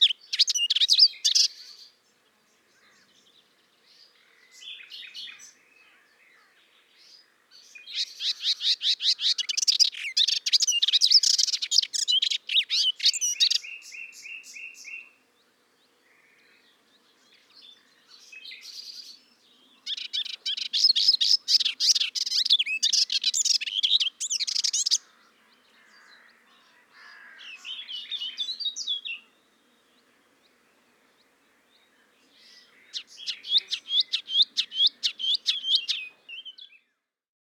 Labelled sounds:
Melodious Warbler (Hippolais polyglotta)
- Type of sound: song